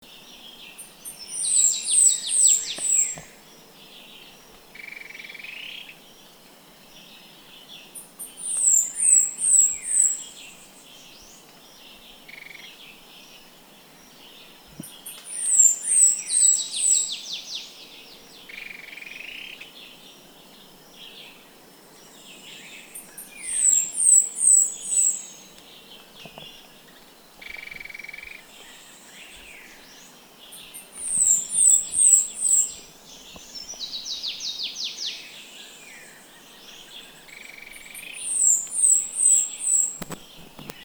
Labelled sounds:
Pectoral Sparrow (Arremon taciturnus)
- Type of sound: song
- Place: Alagoinhas, Bahia, Brazil
- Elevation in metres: 150
- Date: 2014-03-21 06:00
- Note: FCF0767 - Fonoteca Casa da Floresta